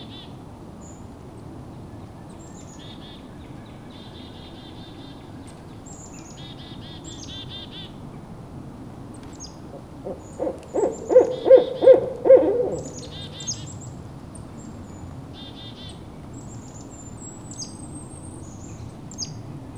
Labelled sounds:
Barred Owl (Strix varia)